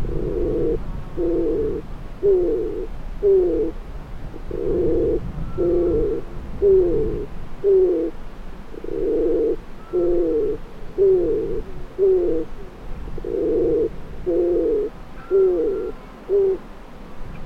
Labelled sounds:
Dusky Turtle Dove (Streptopelia lugens)
- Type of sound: song